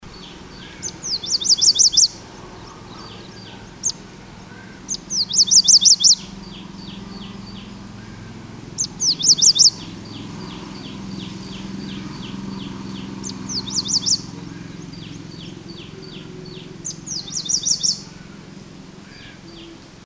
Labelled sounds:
Grey-breasted Prinia (Prinia hodgsonii)
- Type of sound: song
- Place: gir national park gujarat india, India
- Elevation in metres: 160
- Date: 2013-08-28 04:30